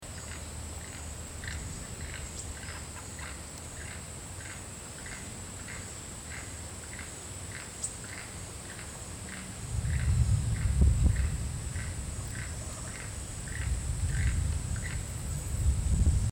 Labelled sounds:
Keel-billed Toucan (Ramphastos sulfuratus)
- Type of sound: song
- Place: La Selva, Sarapiqui, Heredia, Costa Rica
- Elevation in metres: 70
- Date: 2019-07-19 07:00